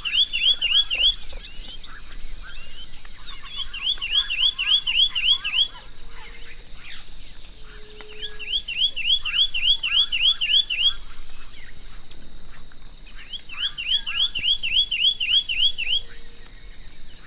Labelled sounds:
Lemon-chested Greenlet (Hylophilus thoracicus)
- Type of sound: song